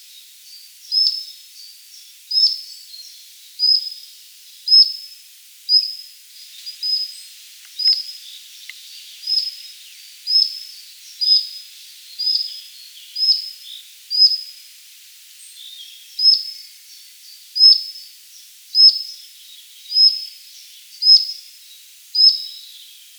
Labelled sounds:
Collared Flycatcher (Ficedula albicollis)
- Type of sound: alarm call